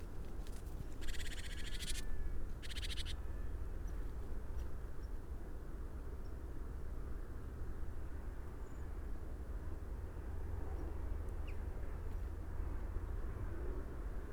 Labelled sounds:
Great Tit (Parus major)
- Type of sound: call
- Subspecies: newtoni
- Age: adult
- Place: Ryedale District (near Helperthorpe), North Yorkshire, England, United Kingdom
- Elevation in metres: 80
- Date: 2020-01-27 08:12
- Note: Great tit call ... parabolic ... not filtered ... background noise ... pair of birds foraging